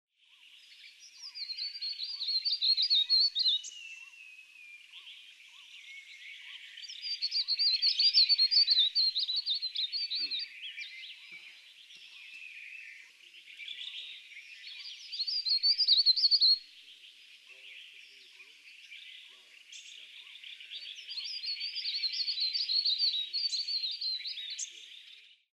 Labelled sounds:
Verditer Flycatcher (Eumyias thalassinus)
- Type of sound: song
- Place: Shilong - Cherrapunjee rd, Meghalaya, India
- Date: 2018-03-27 06:30